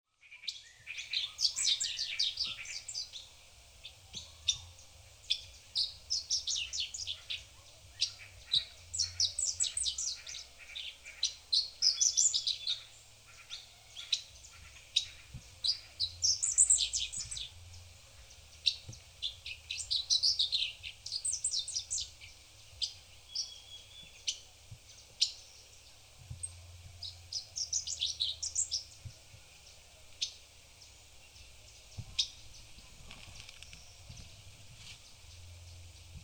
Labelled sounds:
Dickcissel (Spiza americana)
- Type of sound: call, song
- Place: Metapán, Municipio de Metapán, Santa Ana, El Salvador
- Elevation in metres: 460
- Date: 2015-11-22 11:00
- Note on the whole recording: A long song recorded in Sector La Barra of ANP San Diego y San Felipe Las Barras. Amplified recording